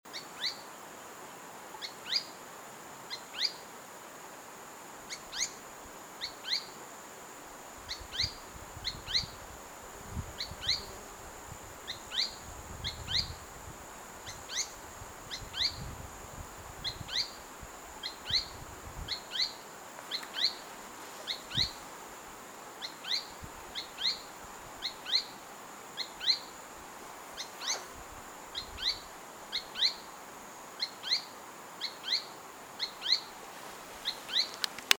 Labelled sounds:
Azara's Spinetail (Synallaxis azarae)
- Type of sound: song
- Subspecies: media
- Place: Plan del Rio Tarqui, Colombia
- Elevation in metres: 1500
- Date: 2021-01-18 15:30